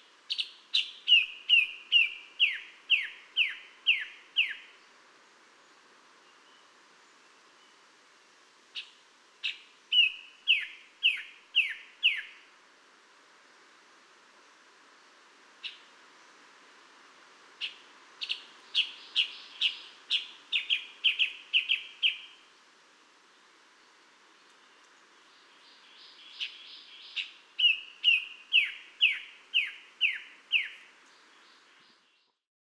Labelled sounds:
Sharpe's Greenbul (Phyllastrephus alfredi)